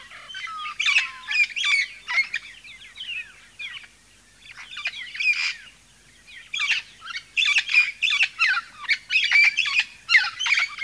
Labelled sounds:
Red-lored Amazon (Amazona autumnalis)
- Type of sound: call